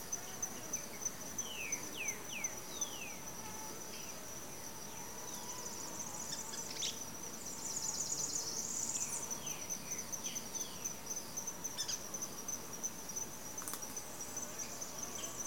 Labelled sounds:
Mouse-colored Tyrannulet (Phaeomyias murina)
- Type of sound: song
- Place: General Obligado, Santa Fe, Argentina
- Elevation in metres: 60
- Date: 2020-12-06 11:10